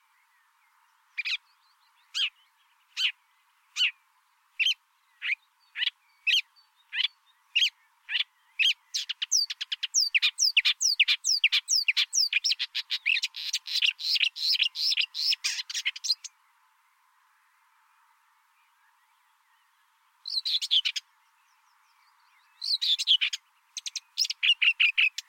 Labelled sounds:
Marsh Warbler (Acrocephalus palustris)
- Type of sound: song